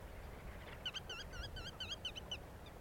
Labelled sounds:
Black-tailed Godwit (Limosa limosa)
- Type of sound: alarm call
- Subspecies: islandica
- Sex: male
- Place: Vila Franca de Xira, Vila Franca de Xira, Lisboa, Portugal
- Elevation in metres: 0
- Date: 2020-02-15 16:00